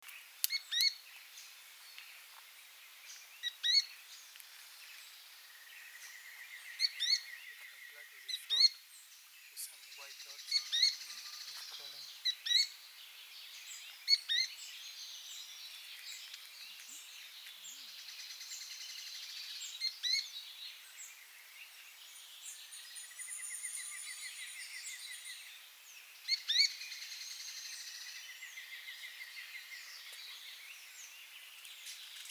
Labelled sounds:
Azara's Spinetail (Synallaxis azarae)
- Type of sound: call
- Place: Ledesma, Jujuy, Argentina
- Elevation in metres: 1000
- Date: 2017-09-23 08:00